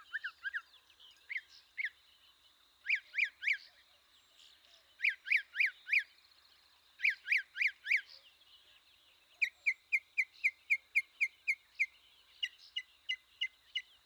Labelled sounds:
Northern Mockingbird (Mimus polyglottos)